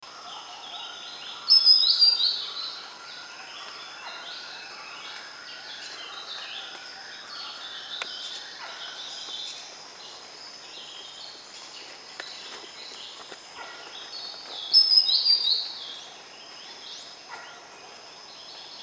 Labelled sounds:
Grey-headed Canary-flycatcher (Culicicapa ceylonensis)
- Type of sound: song
- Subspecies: antioxantha
- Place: Danum Valley Field Centre, Danum Valley, Sabah, Borneo, Malaysia
- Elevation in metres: 160
- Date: 2001-09-25 08:30
- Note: Singing twice from an exposed perch in a tree